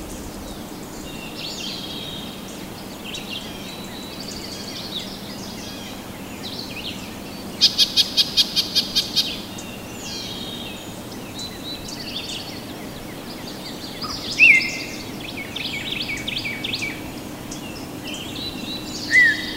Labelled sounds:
Yellow-breasted Chat (Icteria virens)
- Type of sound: song